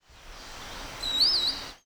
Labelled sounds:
Wallacean Cuckooshrike (Coracina personata)
- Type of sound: song
- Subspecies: personata
- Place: Lerokis, Wetar Island, Maluku, Indonesia
- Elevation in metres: 320
- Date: 2013-12-02 10:57